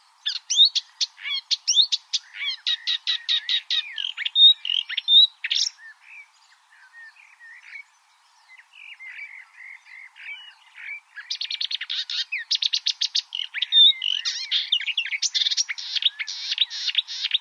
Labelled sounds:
Marsh Warbler (Acrocephalus palustris)
- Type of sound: song